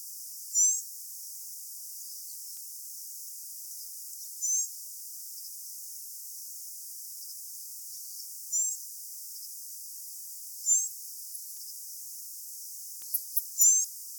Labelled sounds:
Red-cheeked Cordon-bleu (Uraeginthus bengalus)
- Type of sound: call
- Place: Bariadi, Shinyanga Region, Tanzania
- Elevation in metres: 1600
- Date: 2018-06-12 09:30
- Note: On the track, not far from the entrance to the park. Bushes. Cordon-bleu ?